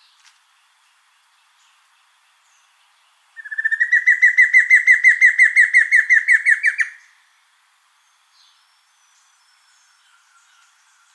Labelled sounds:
Giant Antshrike (Batara cinerea)
- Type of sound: song